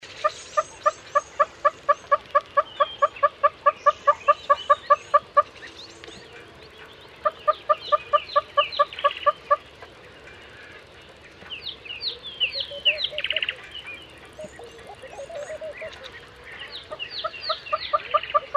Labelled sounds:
Southern Red-billed Hornbill (Tockus rufirostris)